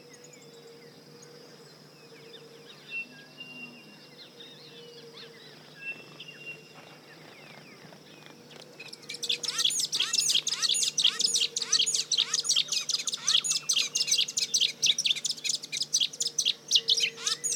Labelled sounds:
Long-tailed Reed Finch (Donacospiza albifrons)